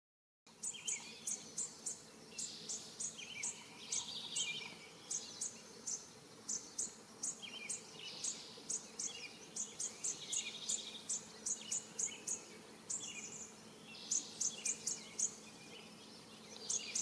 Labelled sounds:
American Bushtit (Psaltriparus minimus)
- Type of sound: call
- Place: Vancouver Island (near Victoria), Capital, British Columbia, Canada
- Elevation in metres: 30
- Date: 2021-05-09 06:00